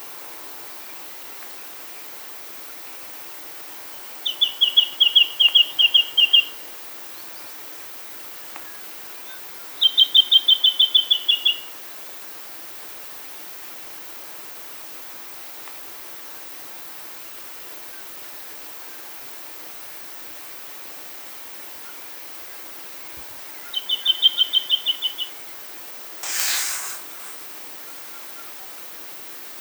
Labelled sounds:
Jacky Winter (Microeca fascinans)
- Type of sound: song